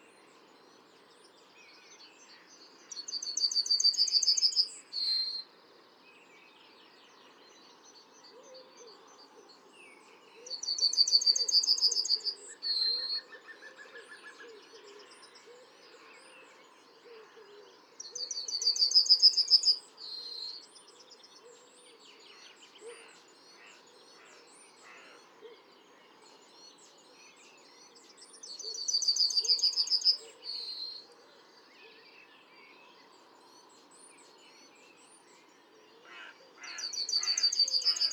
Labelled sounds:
Yellowhammer (Emberiza citrinella)
- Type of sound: song